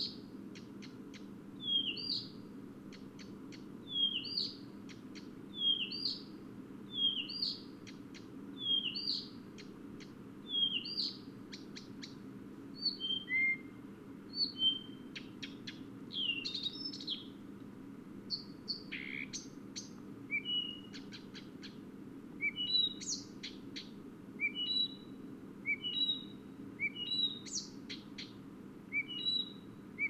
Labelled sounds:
Blyth's Reed Warbler (Acrocephalus dumetorum)
- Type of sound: song